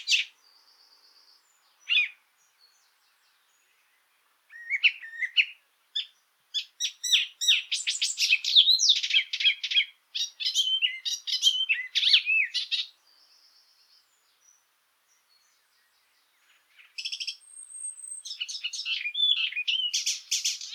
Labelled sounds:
Icterine Warbler (Hippolais icterina)
- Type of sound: song